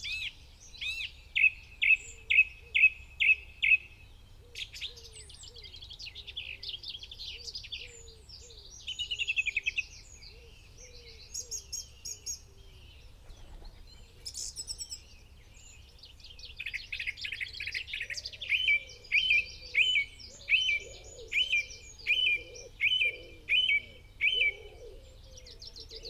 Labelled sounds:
Song Thrush (Turdus philomelos)
- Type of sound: song